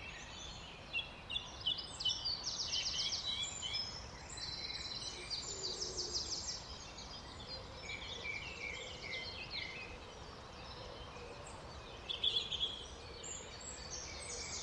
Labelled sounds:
Song Thrush (Turdus philomelos)
- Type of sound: song